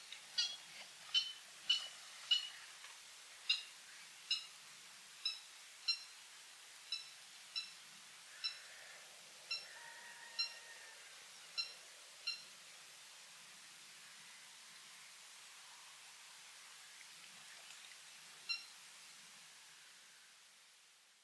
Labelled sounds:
Black-winged Stilt (Himantopus himantopus)
- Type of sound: call